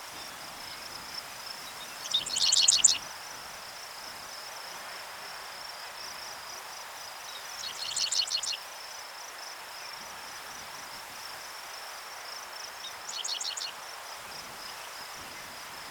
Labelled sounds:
Dickcissel (Spiza americana)
- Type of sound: song